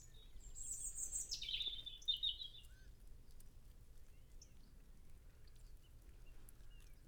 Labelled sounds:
European Robin (Erithacus rubecula)
- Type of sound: song
- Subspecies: melophilus
- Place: Ryedale District (near West Heslerton), North Yorkshire, England, United Kingdom
- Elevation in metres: 170
- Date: 2018-04-09 05:47